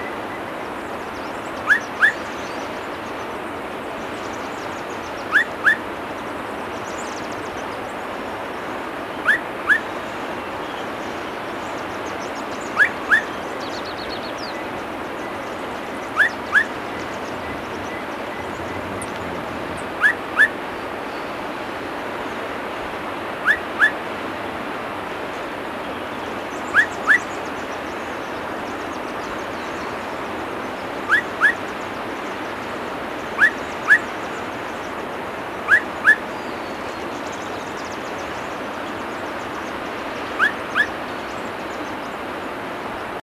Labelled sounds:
Blackish Tapaculo (Scytalopus latrans)
- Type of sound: call